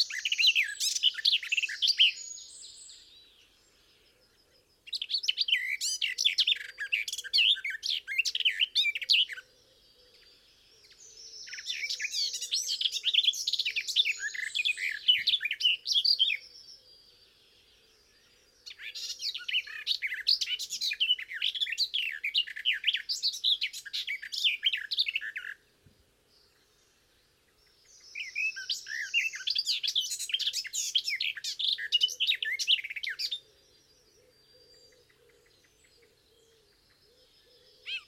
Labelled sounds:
Garden Warbler (Sylvia borin)
- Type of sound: song